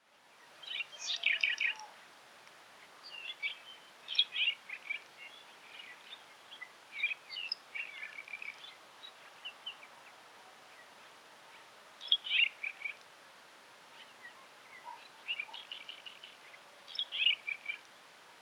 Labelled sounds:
Red-rumped Swallow (Cecropis daurica)
- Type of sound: call
- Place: Nong Khouay wetlands south, Vientiane Province, Laos
- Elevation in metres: 170
- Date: 2022-01-25 08:30
- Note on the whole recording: Small group calling while sitting on wires and flying around